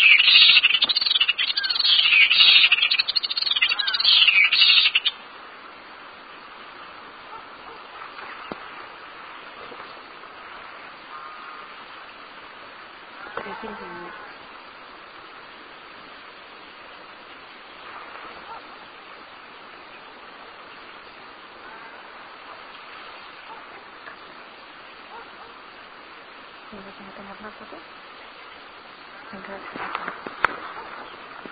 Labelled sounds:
Apolinar's Wren (Cistothorus apolinari)
- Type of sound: song